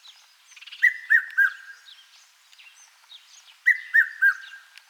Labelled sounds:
Red-chested Cuckoo (Cuculus solitarius)
- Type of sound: call
- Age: adult
- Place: Kenana Farm, Njoro, Nakuru County, Kenya
- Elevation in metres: 2200
- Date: 2018-04-29 10:27
- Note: Bird calling from tree in garden. Recording extracted from camera video. Amplified and high pass filter applied using Audacity